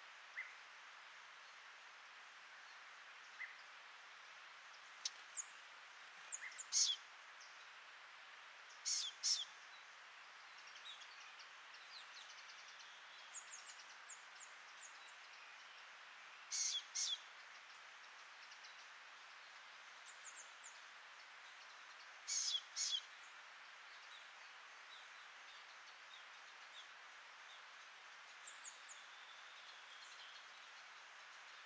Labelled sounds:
Collared Sunbird (Hedydipna collaris)
- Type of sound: call